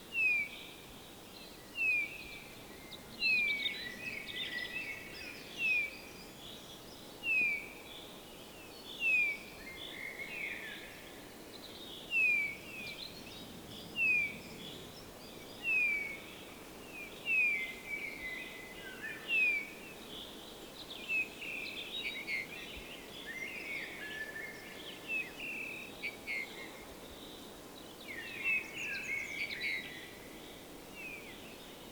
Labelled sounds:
Eurasian Bullfinch (Pyrrhula pyrrhula)